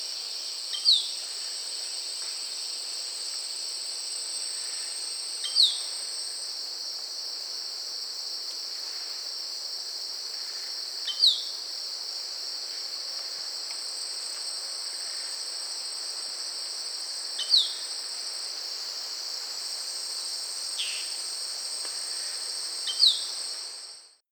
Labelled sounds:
Striolated Manakin (Machaeropterus striolatus)
- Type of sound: song
- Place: Reserva Natural Palmarí, Rio Javarí, AM, Brazil
- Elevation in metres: 80
- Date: 2018-09-05 07:30